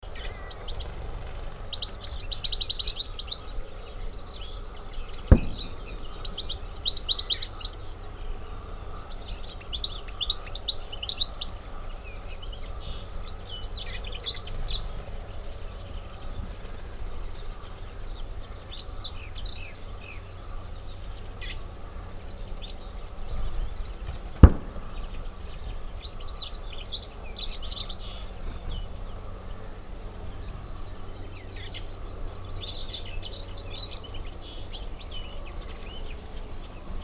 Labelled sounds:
European Goldfinch (Carduelis carduelis)
- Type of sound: song
- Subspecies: britannica
- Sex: male
- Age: adult
- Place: Ryedale District (near Weaverthorpe), North Yorkshire, England, United Kingdom
- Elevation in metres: 90
- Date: 2020-07-15 06:17
- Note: Goldfinch song ... dpa 4060s clipped to twigs to Zoom H5 ... not edited ... background noise ... taken from extended recording